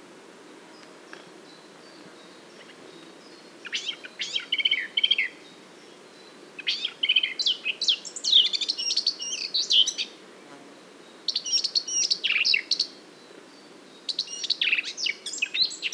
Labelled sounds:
Eurasian Blackcap (Sylvia atricapilla)